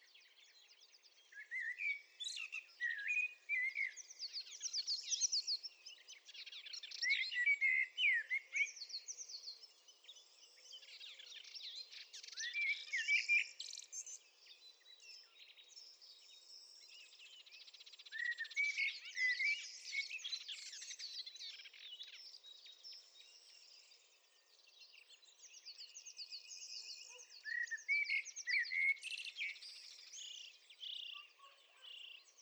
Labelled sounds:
Common Blackbird (Turdus merula)
- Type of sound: song
- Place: Arrondissement de Prades (near Arboussols), Pyrénées-Orientales, Occitanie, Marcevol, France
- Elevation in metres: 600
- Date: 2022-05-10 06:44